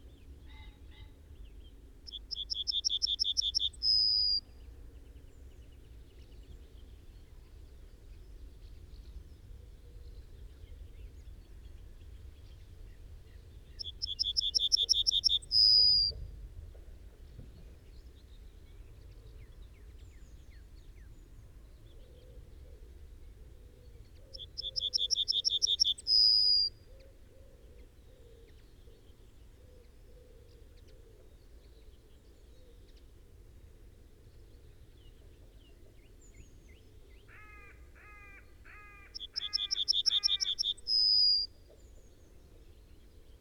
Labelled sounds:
Yellowhammer (Emberiza citrinella)
- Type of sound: song